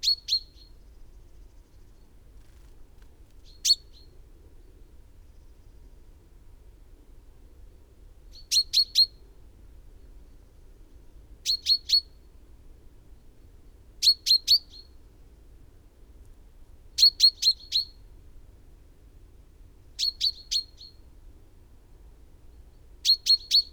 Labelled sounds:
Common Chaffinch (Fringilla coelebs)
- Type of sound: call